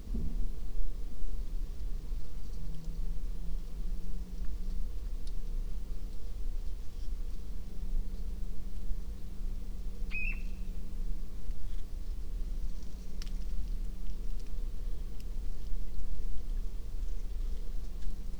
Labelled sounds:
Common Ringed Plover (Charadrius hiaticula)